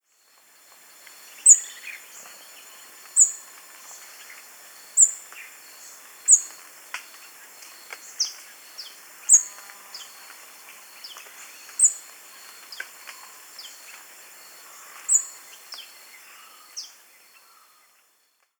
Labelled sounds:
Thick-billed Flowerpecker (Dicaeum agile)
- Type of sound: call
- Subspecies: pallescens
- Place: Phu Chi Duan, Wiang Kaen District, Chiang Rai, Thailand
- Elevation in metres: 1500
- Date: 2023-09-17 15:42
- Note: Only 80% certain of ID. Other species were present. Although I saw this species directly in front of me (<5m), I did not see it vocalising. Likely two birds present